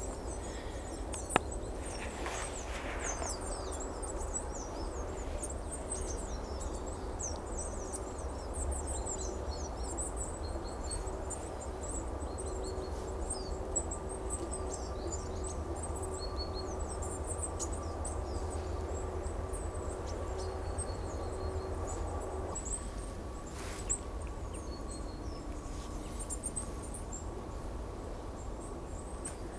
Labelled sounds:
Coal Tit (Periparus ater)